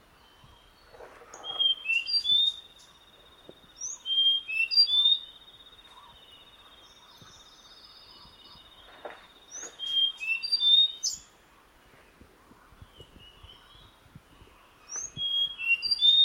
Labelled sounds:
Large Blue Flycatcher (Cyornis magnirostris)
- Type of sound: song
- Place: Between Udayak Pass & Hayuliang, Arunachal Pradesh, India
- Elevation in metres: 950
- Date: 2015-05-02 10:30
- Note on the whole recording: Three birds singing from their territories. In hillside bamboo stand. Variable song